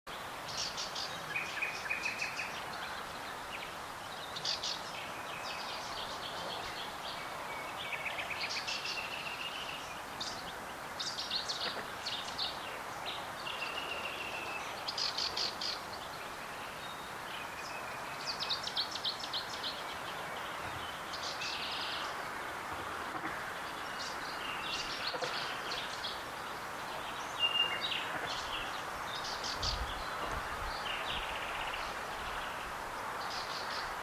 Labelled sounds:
Sardinian Warbler (Curruca melanocephala)
- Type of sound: call
- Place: observatorio de la rocina, el rocío, huelva, andalucía, Spain
- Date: 2015-05-26